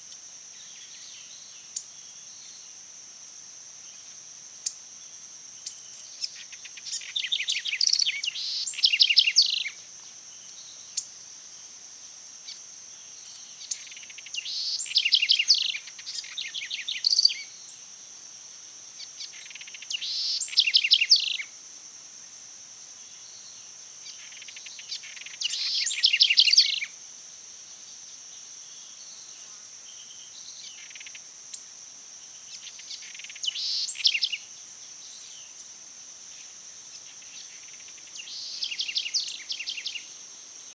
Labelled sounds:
House Wren (Troglodytes aedon)
- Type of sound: song